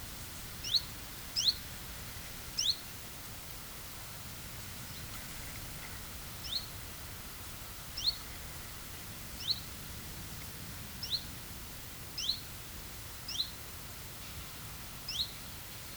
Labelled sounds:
Common Chiffchaff (Phylloscopus collybita)
- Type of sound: call
- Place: Genova Voltri, Rio San Giuliano, Italy
- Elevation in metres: 0
- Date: 2024-03-30 09:03